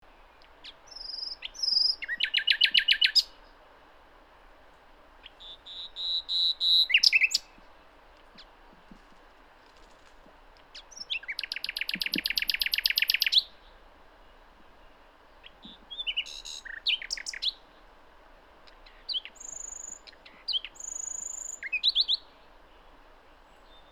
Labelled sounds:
Common Nightingale (Luscinia megarhynchos)
- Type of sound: song
- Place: Saint-Bauzille-de-Putois, Hérault, Languedoc-Roussillon Midi-Pyrénées, France
- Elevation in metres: 130
- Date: 2016-05-07 22:00
- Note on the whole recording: Recorded with Tascam DR05 and amplified parabole Wildtronics, mono model Habitat : scrubland - garrigue